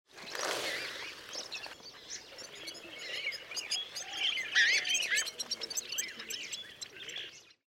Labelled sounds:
Chestnut Sparrow (Passer eminibey)
- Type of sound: call
- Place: Tarangire entrance road, Manyara, Tanzania
- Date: 2019-10-29 07:45
- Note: Calls of a large group